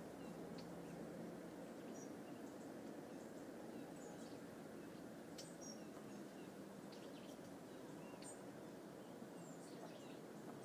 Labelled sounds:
Dunnock (Prunella modularis)
- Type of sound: call